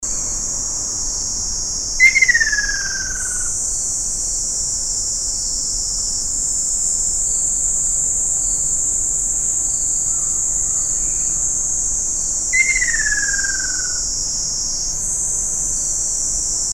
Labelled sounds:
Ruddy Kingfisher (Halcyon coromanda)
- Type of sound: song
- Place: Amami, Kagoshima, Japan
- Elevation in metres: 120
- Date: 2003-07-19 09:20
- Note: Somewhat sound edited for cicada bg noise